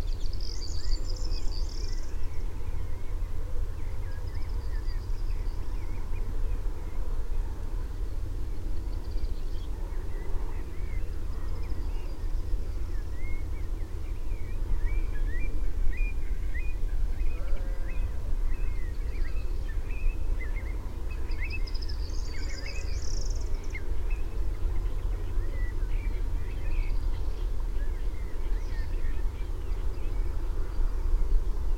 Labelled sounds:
Common Quail (Coturnix coturnix)
- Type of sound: call